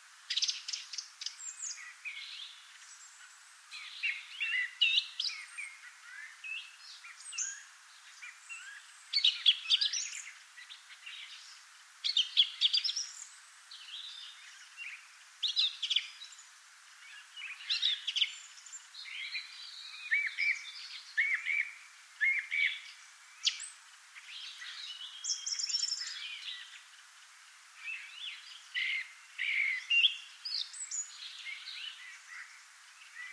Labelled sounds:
Song Thrush (Turdus philomelos)
- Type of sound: song